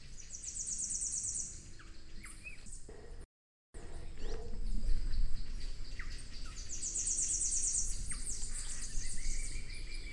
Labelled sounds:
Temminck's Seedeater (Sporophila falcirostris)
- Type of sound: song